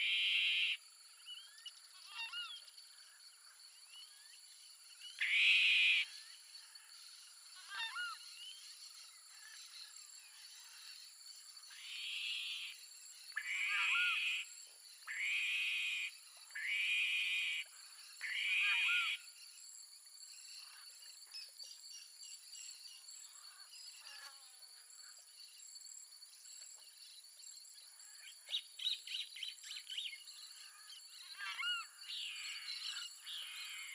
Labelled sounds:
Black-capped Donacobius (Donacobius atricapilla)